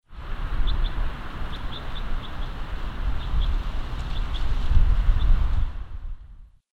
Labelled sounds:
Red Crossbill (Loxia curvirostra)
- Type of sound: flight call
- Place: Reid Park, Tucson, Pima County, Arizona, United States
- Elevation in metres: 750
- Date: 2021-02-25 11:07
- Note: Filtering applied to bring up the signal against the surrounding urban soundscape